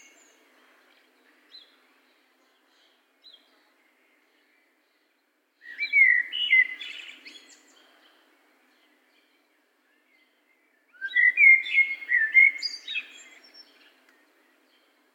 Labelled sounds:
Common Blackbird (Turdus merula)